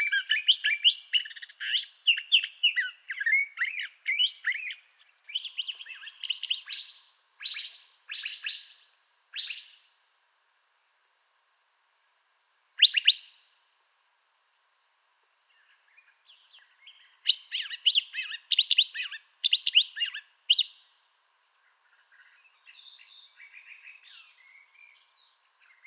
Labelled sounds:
Curve-billed Thrasher (Toxostoma curvirostre)